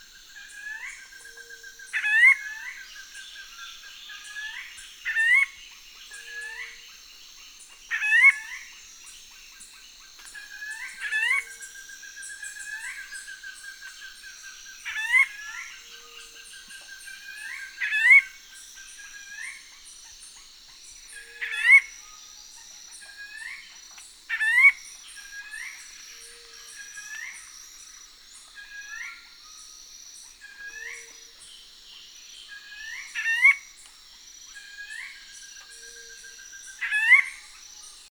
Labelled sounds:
Ruddy Foliage-gleaner (Clibanornis rubiginosus)
- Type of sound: song